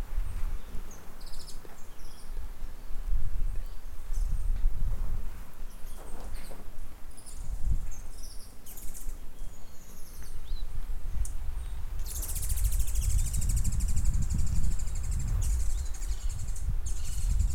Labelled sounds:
Mangrove Hummingbird (Amazilia boucardi)
- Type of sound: song